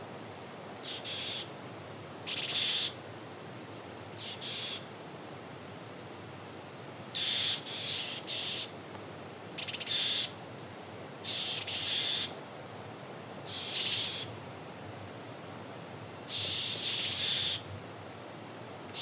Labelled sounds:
Mexican Chickadee (Poecile sclateri)
- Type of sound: call